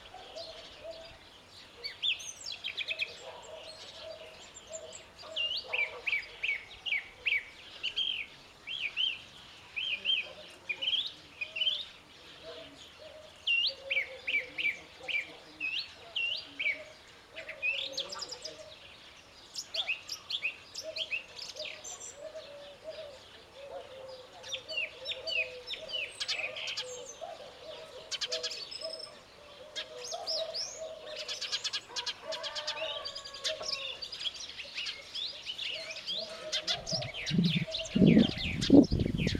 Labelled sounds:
Song Thrush (Turdus philomelos)
- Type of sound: song